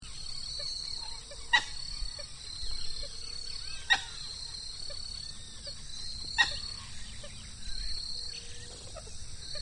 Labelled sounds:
Purple Gallinule (Porphyrio martinica)
- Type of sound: call
- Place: Reserva Ecológica de Guapi Açu (REGUA), RJ, Brazil
- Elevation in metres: 30
- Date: 2011-11-20 07:20
- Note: Contact calls. Recorded from the footpaths around the large wetlands near the lodge